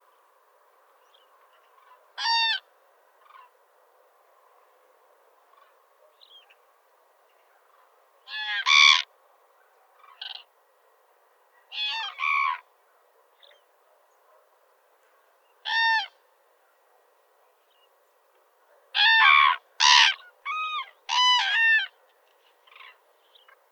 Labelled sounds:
Common Crane (Grus grus)
- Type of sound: call, flight call
- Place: Grosseto, Provincia di Grosseto, Toscana, Italy
- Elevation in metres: 0
- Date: 2016-01-31 14:30